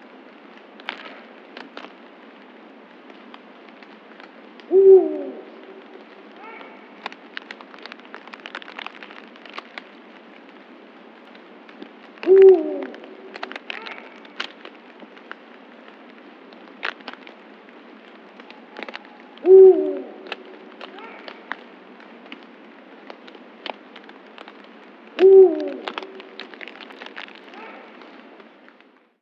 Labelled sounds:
Eurasian Eagle-Owl (Bubo bubo)